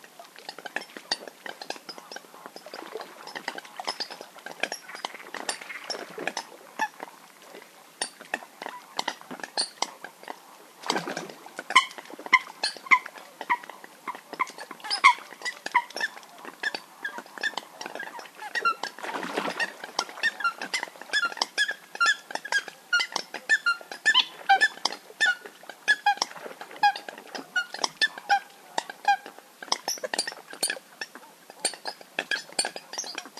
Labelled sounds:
Eurasian Coot (Fulica atra)
- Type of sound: call